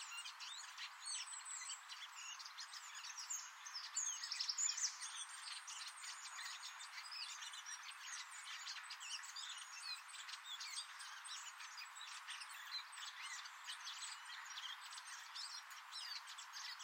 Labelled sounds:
Redwing (Turdus iliacus)
- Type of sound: subsong